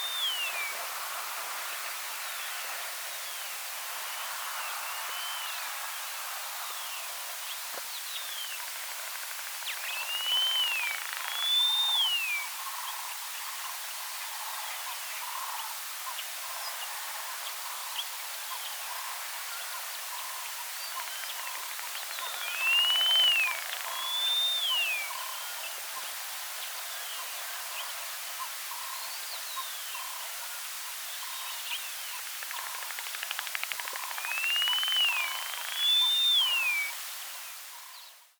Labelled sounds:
Cape Clapper Lark (Mirafra apiata)
- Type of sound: song